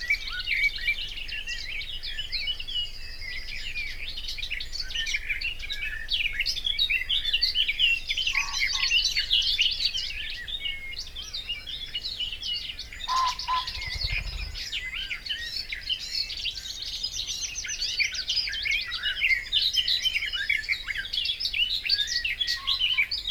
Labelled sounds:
Garden Warbler (Sylvia borin)
- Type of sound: song